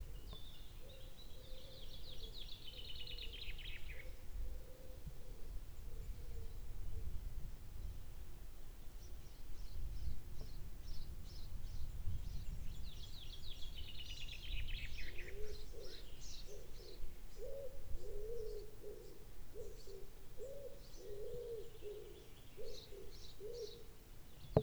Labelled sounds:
Common Wood Pigeon (Columba palumbus)
- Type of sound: song
- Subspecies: azorica
- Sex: male
- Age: adult
- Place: Pau Velho, Praia da Vitória, Azores, Portugal
- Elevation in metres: 440
- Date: 2023-07-03 19:51